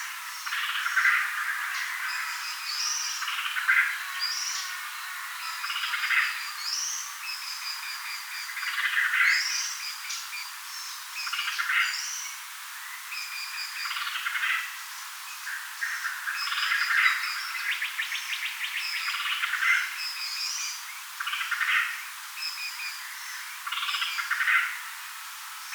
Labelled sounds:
Little Greenbul (Eurillas virens)
- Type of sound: call